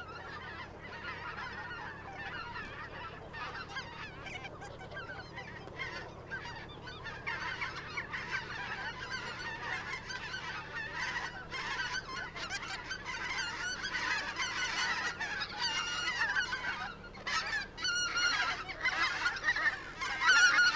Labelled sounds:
Greater White-fronted Goose (Anser albifrons)
- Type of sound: call